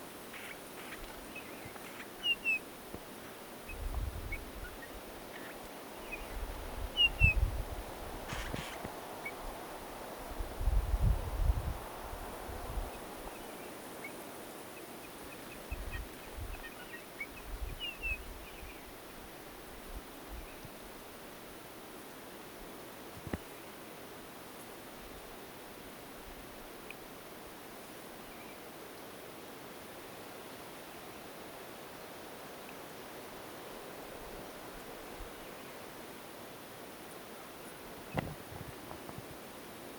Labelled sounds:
Taiwan Bullfinch (Pyrrhula owstoni)
- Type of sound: call, song
- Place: Taiwan, Chiayi County, Taiwan Province
- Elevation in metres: 2800
- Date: 2019-05-16 11:05
- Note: A typical 2-noted call with some grumbling murmurs in between, most heard at 0:00, 0:05, 0:08, 0:15. Edited: High pass 245Hz, 20db/decade; Amplify 30db